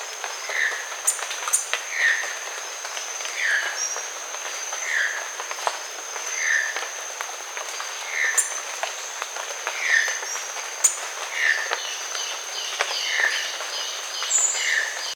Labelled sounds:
Blue-whiskered Tanager (Tangara johannae)
- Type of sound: call